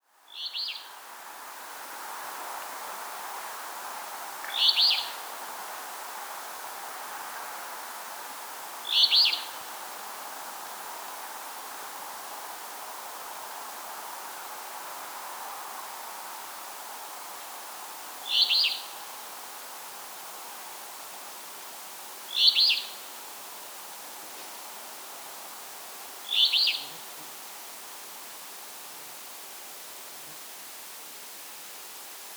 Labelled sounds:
Alder Flycatcher (Empidonax alnorum)
- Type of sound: song
- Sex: male
- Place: Trapper Creek, Matanuska-Susitna, Alaska, United States
- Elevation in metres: 240
- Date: 2023-08-05 09:30